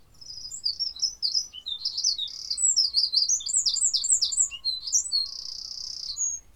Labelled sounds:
Eurasian Wren (Troglodytes troglodytes)
- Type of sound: song
- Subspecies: indigenus
- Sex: male
- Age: adult
- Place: Skokholm Island next to the cottage, Wales, United Kingdom
- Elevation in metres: 40
- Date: 2017-07-05 07:30